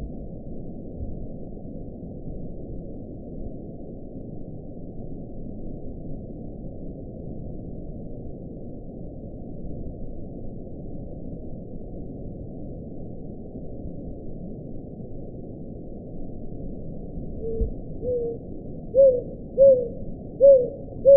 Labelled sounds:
Narina Trogon (Apaloderma narina)
- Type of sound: song